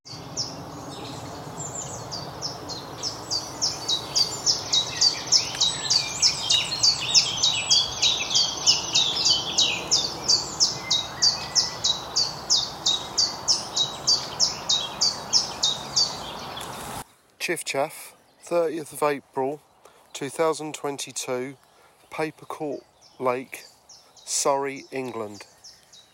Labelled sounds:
Common Chiffchaff (Phylloscopus collybita)
- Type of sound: song
- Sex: male
- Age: adult
- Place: Papercourt Lake (near Ripley), Surrey, England, United Kingdom
- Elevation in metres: 20
- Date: 2022-04-30 09:00
- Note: Edited in Audacity - high-pass-filter and normalised -3 decibels scrub and bushes in mixed deciduous and conifer wood bird showing occasionally but mostly hidden